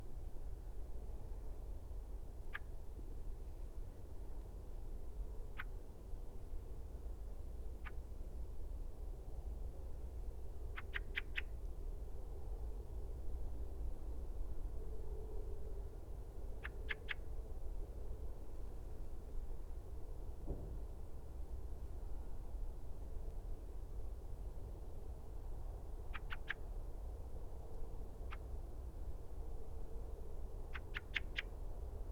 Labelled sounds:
Fieldfare (Turdus pilaris)
- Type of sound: alarm call, call
- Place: Ryedale District (near West Heslerton), North Yorkshire, England, United Kingdom
- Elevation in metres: 170
- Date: 2016-01-18 08:29